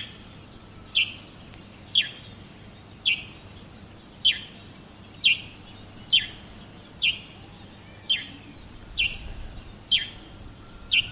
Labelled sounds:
Northern Grey-headed Sparrow (Passer griseus)
- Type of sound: song